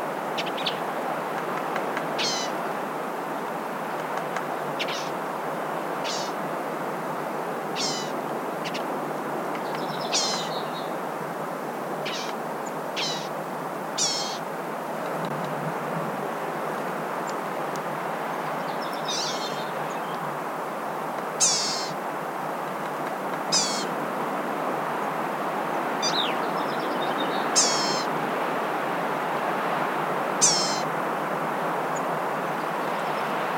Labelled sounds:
Blue-grey Gnatcatcher (Polioptila caerulea)